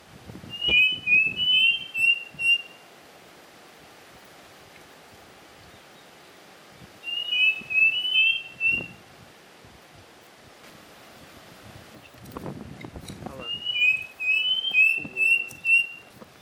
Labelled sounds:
Striped Cuckoo (Tapera naevia)
- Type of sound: song
- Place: Taquaral de Goiás, Taquaral de Goiás, Goiás, Brazil
- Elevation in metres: 750
- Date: 2022-10-07 9:27